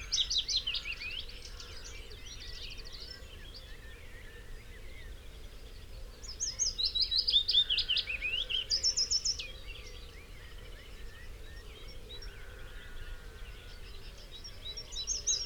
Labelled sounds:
Willow Warbler (Phylloscopus trochilus)
- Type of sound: song